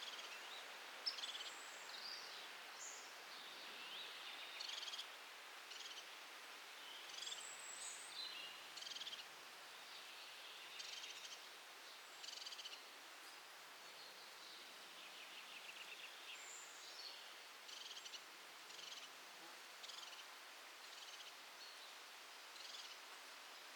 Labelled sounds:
European Crested Tit (Lophophanes cristatus)
- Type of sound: call
- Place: Arrondissement de Pithiviers (near Courcy-aux-Loges), Loiret, Centre-Val de Loire, France
- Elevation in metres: 140
- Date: 2022-06-05 18:30